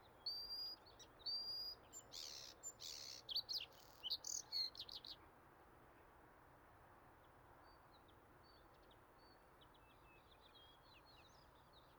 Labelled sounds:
Bluethroat (Luscinia svecica)
- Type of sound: song